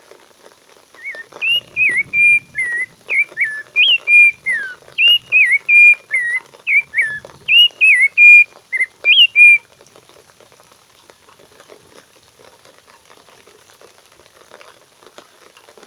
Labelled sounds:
Rufous-bellied Thrush (Turdus rufiventris)
- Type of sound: song